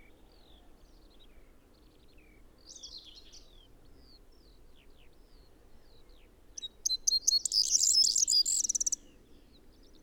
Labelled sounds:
Corn Bunting (Emberiza calandra)
- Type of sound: song